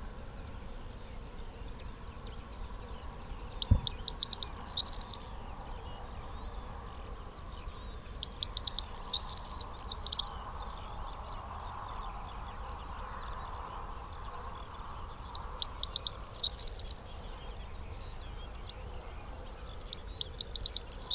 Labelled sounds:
Corn Bunting (Emberiza calandra)